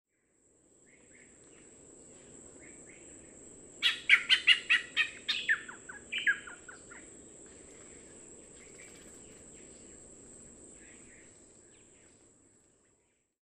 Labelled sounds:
Polynesian Wattled Honeyeater (Foulehaio carunculatus)
- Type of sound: alarm call, call
- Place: Upolu, Vailima, Villa Vailima, Western Samoa
- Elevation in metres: 190
- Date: 2012-07-13 11:46
- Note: Same individual as in XC 110473. Adult bird foraging in some low bushes and a patch of ginger in a park. Alarm call, bird aware of my presence